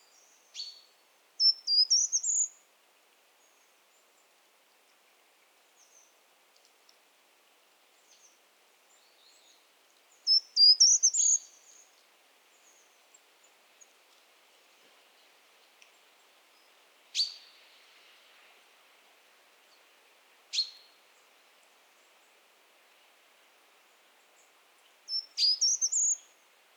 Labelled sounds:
Short-toed Treecreeper (Certhia brachydactyla)
- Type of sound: song
- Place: Gmina Ostrów, Ropczyce-Sędziszów County, Podkarpackie Voivodeship, Poland
- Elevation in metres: 200
- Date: 2021-03-14 12:25
- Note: on the pine, 1 ex